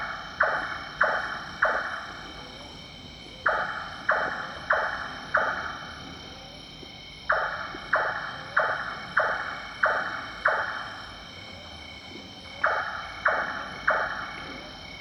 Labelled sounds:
Large-tailed Nightjar (Caprimulgus macrurus)
- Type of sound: song